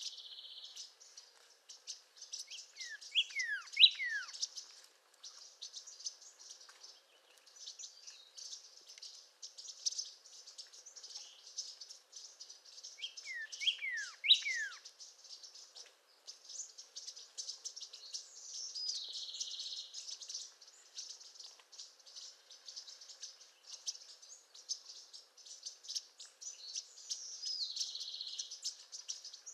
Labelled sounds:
Northern Cardinal (Cardinalis cardinalis)
- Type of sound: song